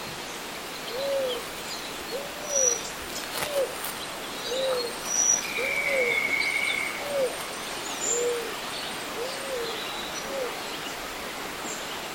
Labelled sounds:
Rose-crowned Fruit Dove (Ptilinopus regina)
- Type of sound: call
- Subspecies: xanthogaster
- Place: Yamdena, West Maluku Tenggara, Maluku, Indonesia
- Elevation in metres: 90
- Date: 2014-10-21 15:30